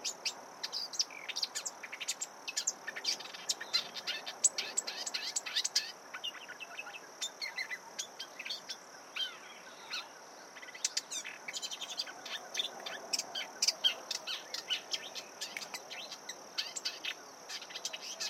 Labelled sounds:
Marsh Warbler (Acrocephalus palustris)
- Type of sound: song